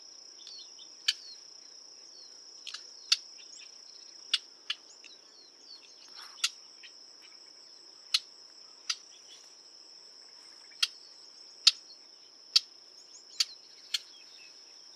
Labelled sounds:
Oriental Reed Warbler (Acrocephalus orientalis)
- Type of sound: call
- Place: Mai Po Nature Reserve, New Territories, Hong Kong, China
- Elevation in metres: 5
- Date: 2015-10-20 10:00
- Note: Reed marsh. Normalised, 8dB NR, 12dB HP 800Hz